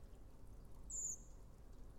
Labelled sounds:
Common Blackbird (Turdus merula)
- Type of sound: nocturnal flight call
- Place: Diepenveen, Deventer, Overijssel, Netherlands
- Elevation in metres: 10
- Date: 2020-12-04